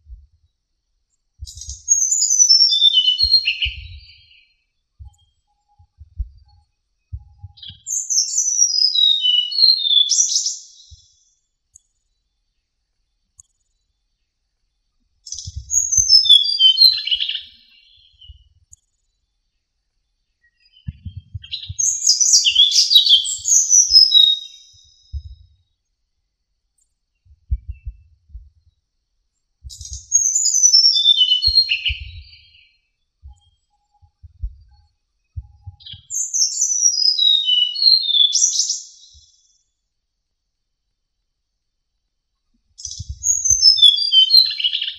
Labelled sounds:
Fulvous-chested Jungle Flycatcher (Cyornis olivaceus)
- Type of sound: song